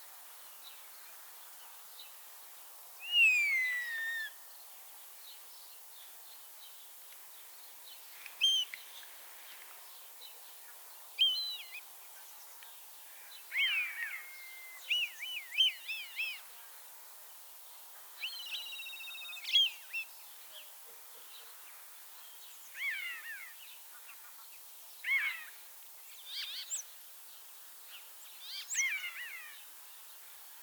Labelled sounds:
Common Starling (Sturnus vulgaris)